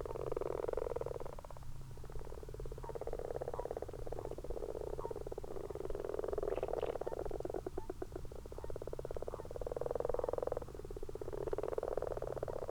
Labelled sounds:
Common Frog (Rana temporaria)
- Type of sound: advertisement call